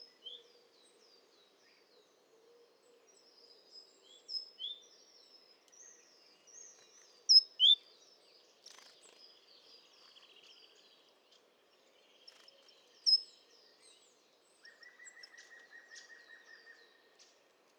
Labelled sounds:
Great Tit (Parus major)
- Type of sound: "ti-buit"